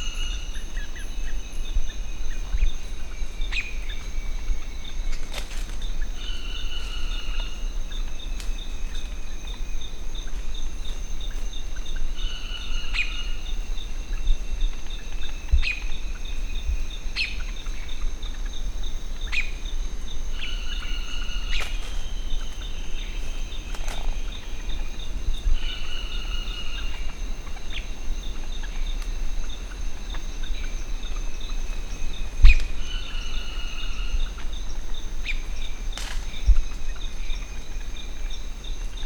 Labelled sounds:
White-shouldered Fire-eye (Pyriglena leucoptera)